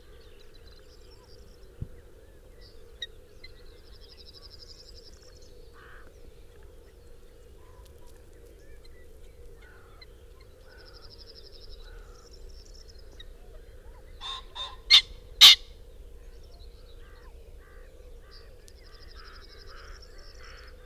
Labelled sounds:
Common Pheasant (Phasianus colchicus)
- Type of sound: call